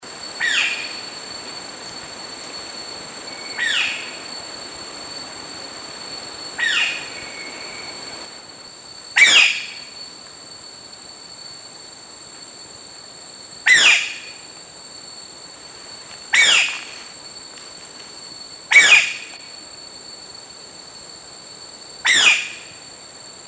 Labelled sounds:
White-bellied Woodpecker (Dryocopus javensis)
- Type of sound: call
- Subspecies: confusus
- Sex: male
- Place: Pagbilao, Quezon, Calabarzon, Philippines
- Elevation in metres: 170
- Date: 1985-04-13 12:50
- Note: One bird 3m up in tree at forest edge along road